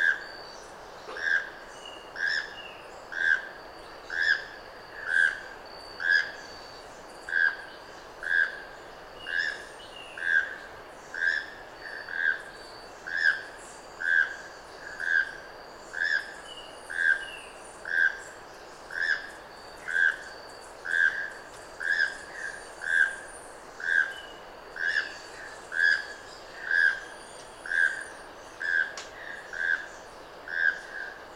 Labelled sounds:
Choco Toucan (Ramphastos brevis)
- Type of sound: song